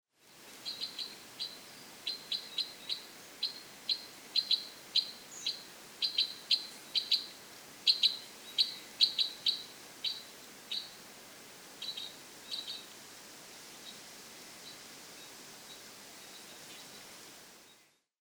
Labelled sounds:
Two-barred Crossbill (Loxia leucoptera)
- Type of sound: call
- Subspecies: bifasciata
- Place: Burgsvik, Gotland, Sweden
- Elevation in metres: 0
- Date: 2011-08-23 08:30
- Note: Flight calls and some more distant trumpeter calls